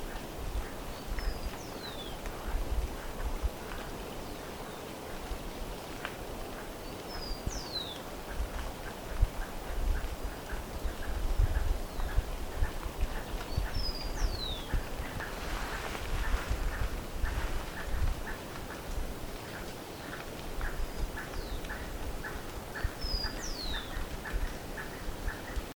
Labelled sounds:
Ochre-breasted Brushfinch (Atlapetes semirufus)
- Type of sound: song